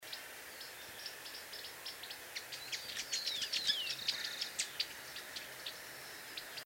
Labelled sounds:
White-throated Tyrannulet (Mecocerculus leucophrys)
- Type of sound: call
- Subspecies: setophagoides
- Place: Humedal de Cordoba, Bogota, Cundinamarca, Colombia
- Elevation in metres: 2600
- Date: 2007-08-10 10:15